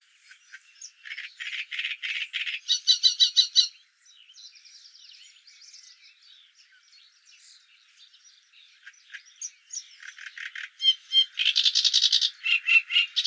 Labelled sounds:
Great Reed Warbler (Acrocephalus arundinaceus)
- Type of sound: song
- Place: Kamerik, Breukelen, Utrecht, Netherlands
- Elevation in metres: 0
- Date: 2014-05-17 11:21